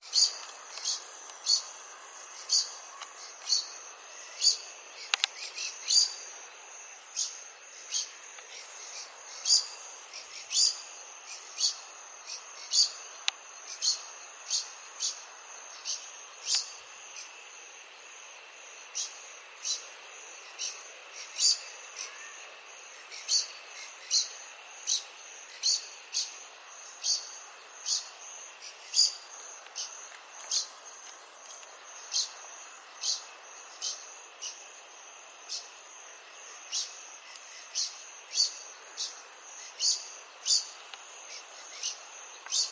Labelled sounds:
Rufous Babbler (Argya subrufa)
- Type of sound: alarm call, call
- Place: Vythiry (near Pookode), Wayanad, Kerala, India
- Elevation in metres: 850
- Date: 2019-08-31 14:00
- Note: A small flock (4-5 birds), alarmed by our presence were calling from a low bush